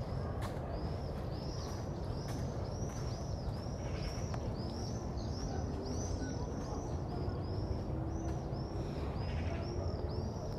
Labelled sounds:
Common Swift (Apus apus)
- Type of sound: flight call
- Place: Instytut Filatova (near Odesa), Odes'ka oblast, Ukraine
- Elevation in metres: 50
- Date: 2023-07-18 21:00